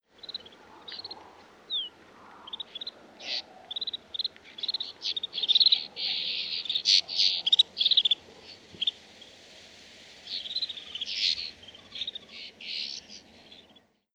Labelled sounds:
Snow Bunting (Plectrophenax nivalis)
- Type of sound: flight call
- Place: Djäkneböle, Umeå, Västerbottens län, Sweden
- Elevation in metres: 40
- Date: 2021-04-07 13:00